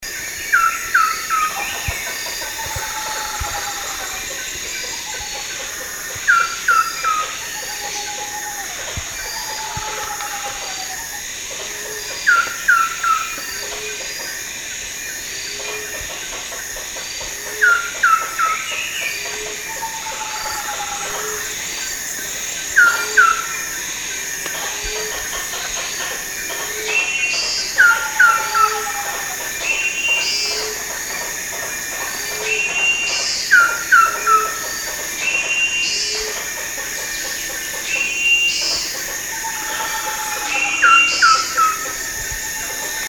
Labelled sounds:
Cinnamon-rumped Trogon (Harpactes orrhophaeus)
- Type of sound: song
- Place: Taman Negara, Pahang, Malaysia
- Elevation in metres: 75
- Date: 2007-08-10